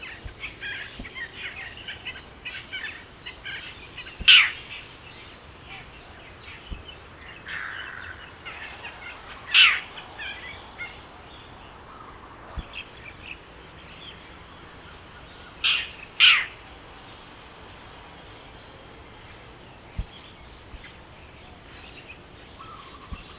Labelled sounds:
Indochinese Roller (Coracias affinis)
- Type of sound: song
- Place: Tambon Bang Phra, Amphoe Si Racha, Chang Wat Chon Buri, Thailand
- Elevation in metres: 60
- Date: 2020-10-02 07:30